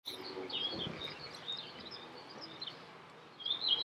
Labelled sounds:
Common Redstart (Phoenicurus phoenicurus)
- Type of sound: song
- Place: Golino, Posta (near Golino), Locarno, Ticino, Switzerland
- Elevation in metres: 280
- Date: 2017-06-16 08:30